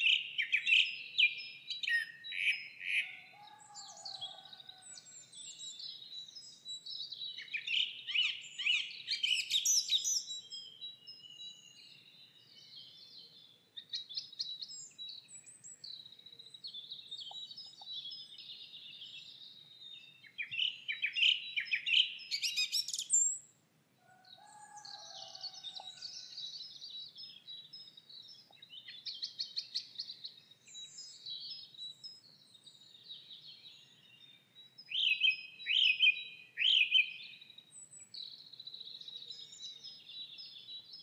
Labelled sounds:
Song Thrush (Turdus philomelos)
- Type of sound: song